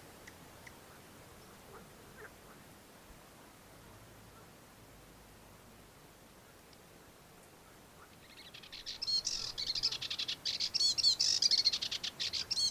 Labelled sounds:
Sykes's Warbler (Iduna rama)
- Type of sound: song